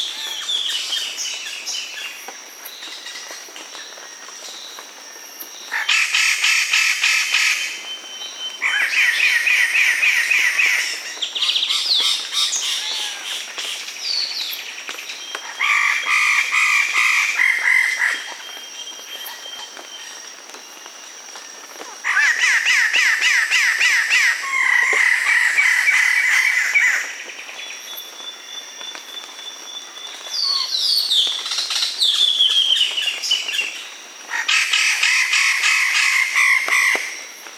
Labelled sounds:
Standardwing (Semioptera wallacii)
- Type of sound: song